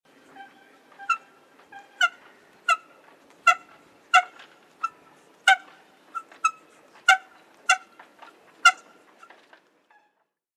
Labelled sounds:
Eurasian Coot (Fulica atra)
- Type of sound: call
- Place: Chevroux, Broye-Vully, Vaud, Switzerland
- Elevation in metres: 440
- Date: 2018-01-07 12:00